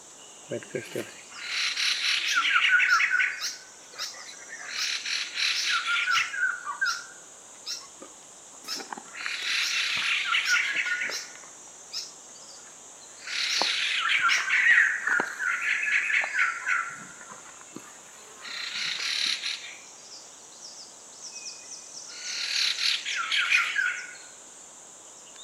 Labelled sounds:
White-crested Laughingthrush (Garrulax leucolophus)
- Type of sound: call, song
- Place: Mishmi, near Chidu (km10-12), Arunachal Pradesh, India
- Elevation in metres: 650
- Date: 2019-11-10 09:58